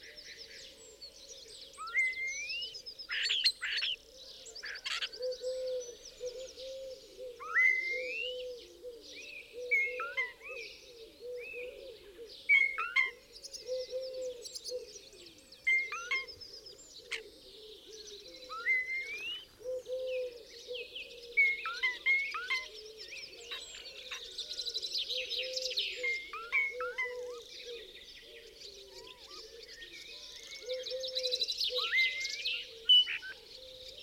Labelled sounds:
Common Starling (Sturnus vulgaris)
- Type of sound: call